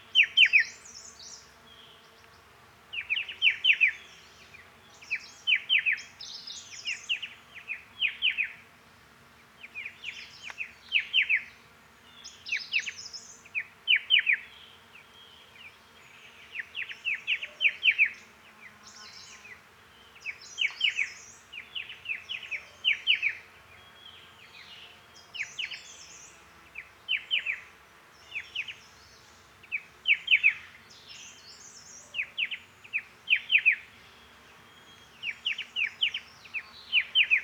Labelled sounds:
Himalayan Shrike-babbler (Pteruthius ripleyi)
- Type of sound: song